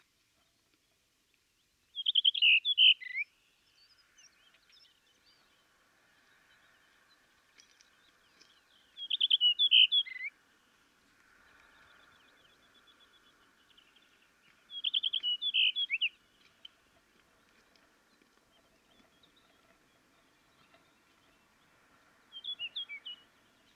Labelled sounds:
Common Rock Thrush (Monticola saxatilis)
- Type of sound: song
- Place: Arrondissement de Carpentras (near Bédoin), Vaucluse, Provence-Alpes-Côte d'Azur, France
- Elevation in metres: 1800
- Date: 2022-05-16 09:00